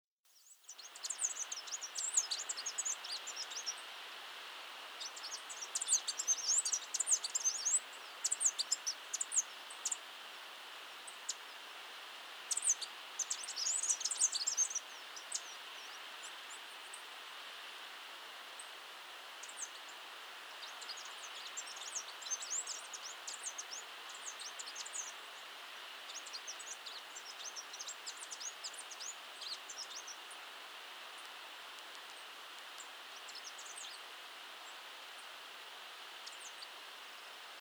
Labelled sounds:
Blue-backed Conebill (Conirostrum sitticolor)
- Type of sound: song
- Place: Colombia El Bosque, Reserva Zona Alta Rio Quindio, Quindio, Colombia
- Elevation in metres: 3500
- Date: 1998-11-30 09:24